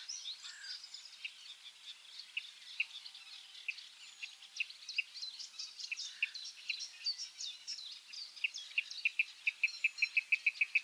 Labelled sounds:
Water Rail (Rallus aquaticus)
- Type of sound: song